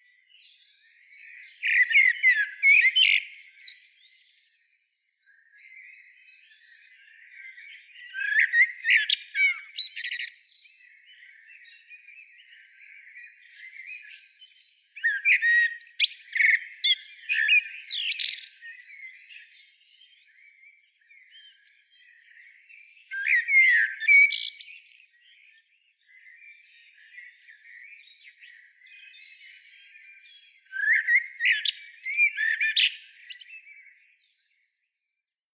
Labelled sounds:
Common Blackbird (Turdus merula)
- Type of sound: song